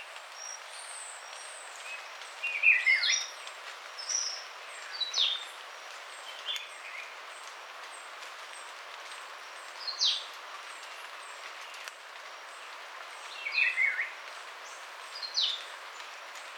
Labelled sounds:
Rufous-browed Peppershrike (Cyclarhis gujanensis)
- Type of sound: song